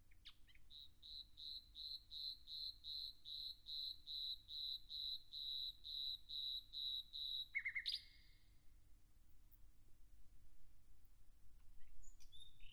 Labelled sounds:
Common Nightingale (Luscinia megarhynchos)
- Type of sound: song